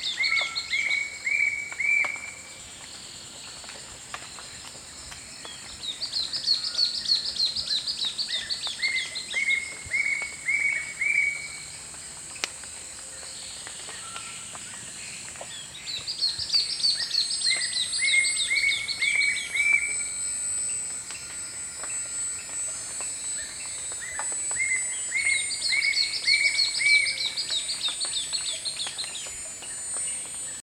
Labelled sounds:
Spot-backed Antbird (Hylophylax naevius)
- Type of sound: song